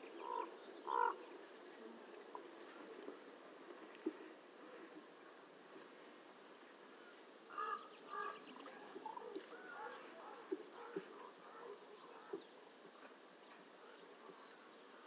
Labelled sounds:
Chihuahuan Raven (Corvus cryptoleucus)
- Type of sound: call